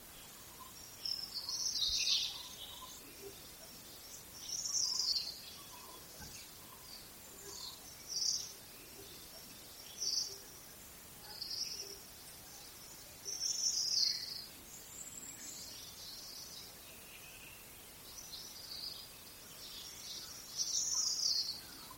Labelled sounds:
Sulphur-breasted Warbler (Phylloscopus ricketti)
- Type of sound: song
- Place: (Phnom Aoral) ឃុំ ត្រពាំងជោ, ស្រុកឱរ៉ាល់, ខេត្តកំពង់ស្ពឺ, Cambodia
- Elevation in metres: 1700
- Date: 2015-02-13 15:30